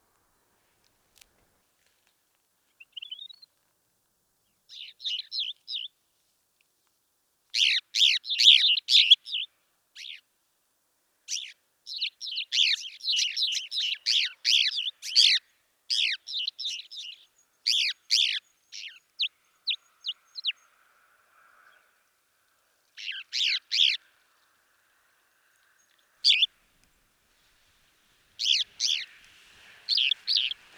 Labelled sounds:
Sickle-winged Chat (Emarginata sinuata)
- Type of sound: call
- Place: Sani Top, Lesotho
- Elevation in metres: 2800
- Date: 2015-10-02 13:00
- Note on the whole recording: calls from a trio of birds on the ground in an open area of very short scrub and grass with lots of rocks mixed in